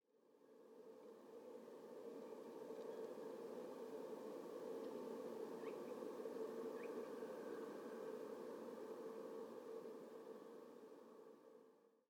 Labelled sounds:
Spotted Crake (Porzana porzana)
- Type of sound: nocturnal flight call
- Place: Bünde, Nordrhein- Westfalen, Germany
- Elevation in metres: 35
- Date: 2022-04-15 02:30
- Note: Fade in/ Fade out and some High - Pass filter used ( 500hz, 12db)